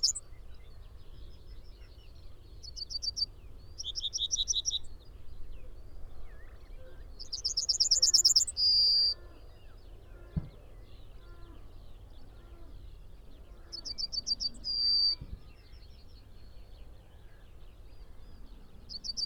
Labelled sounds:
Yellowhammer (Emberiza citrinella)
- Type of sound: song